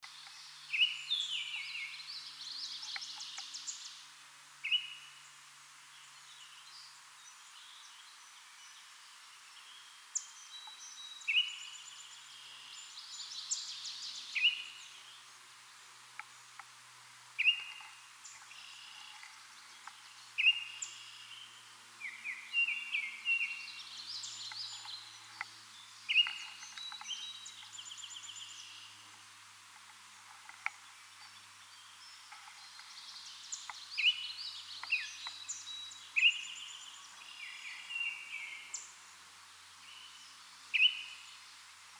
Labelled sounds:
Baltimore Oriole (Icterus galbula)
- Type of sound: call
- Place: Cranberry Lake Park, Oakland County, Michigan, United States
- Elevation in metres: 300
- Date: 2016-05-12 09:30